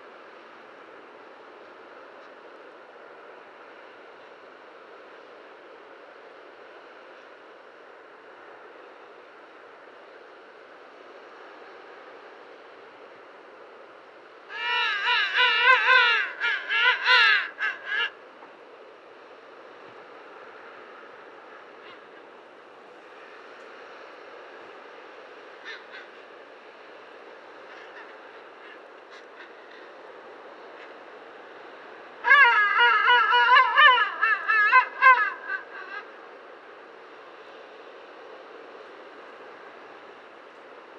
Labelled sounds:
King Penguin (Aptenodytes patagonicus)
- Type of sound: call